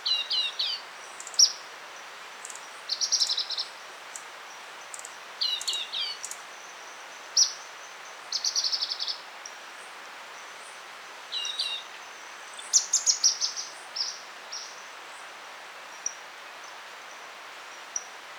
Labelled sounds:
Orange-bellied Euphonia (Euphonia xanthogaster)
- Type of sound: call